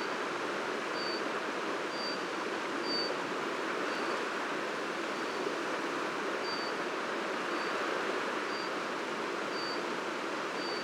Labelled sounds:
Plumbeous Water Redstart (Phoenicurus fuliginosus)
- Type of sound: call